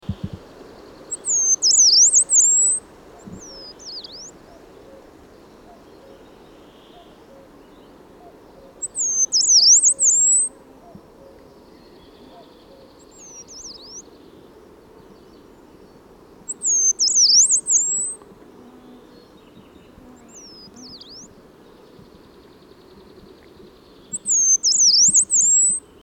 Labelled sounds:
Yellow-browed Warbler (Phylloscopus inornatus)
- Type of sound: song!
- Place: ~20km S of Noyabrsk, Yamalo-Nenetskiy Autonomous Okrug, Russia, Russian Federation
- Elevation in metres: 100
- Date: 2009-06-22 04:27
- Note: Singing inornatus, wow..!